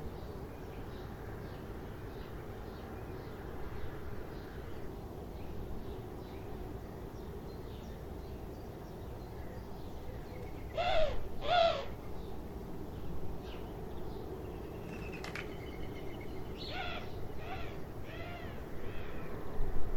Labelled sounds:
Eurasian Collared Dove (Streptopelia decaocto)